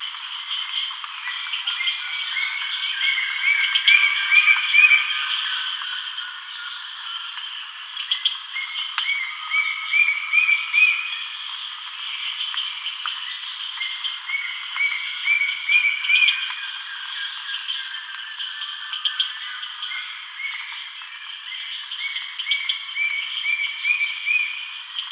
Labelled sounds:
Bright-rumped Attila (Attila spadiceus)
- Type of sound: song
- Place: Cocha Cashu Biological Station, Manu National Park, Peru
- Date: 2001-09-24
- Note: series ascending song. Habitat: Evergreen lowland forest, Flood plain forest. Ref: CC11A33